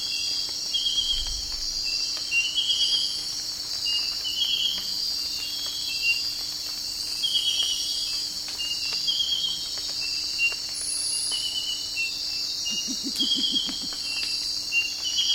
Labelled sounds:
Spectacled Owl (Pulsatrix perspicillata)